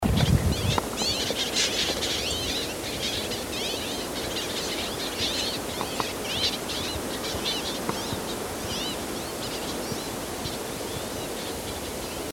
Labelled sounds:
Andean Siskin (Spinus spinescens)
- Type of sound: flight call
- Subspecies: nigricauda
- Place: Antioquia: Páramo de Frontino, Colombia
- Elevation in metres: 3500
- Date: 2004-08-11 16:40
- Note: Tape ref. B 412-415